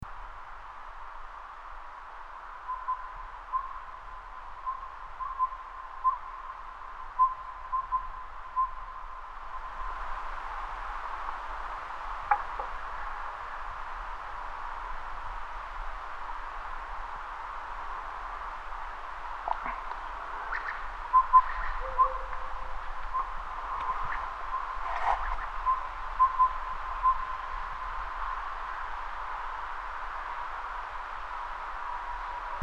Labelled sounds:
Collared Owlet (Taenioptynx brodiei)
- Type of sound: song
- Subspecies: brodiei
- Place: Mud Hut, Chopta/Chamoli, Uttarakhand, India
- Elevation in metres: 2900
- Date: 2018-03-18 05:42
- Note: This is a just a record shot. Sound far away, not well audio-focused, and subsequently heavily engineered with filters around the owl's main frequency of 1 kHz. Ssp inferred from location only